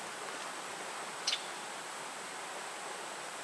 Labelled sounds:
Summer Tanager (Piranga rubra)
- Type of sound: call
- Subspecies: cooperi
- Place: Havasu National Wildlife Refuge (near Topock), Mohave, Arizona, United States
- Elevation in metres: 140
- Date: 2014-08-13 07:15
- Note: Restoration site in planted cottonwoods/willows. High pass filter ran and amplified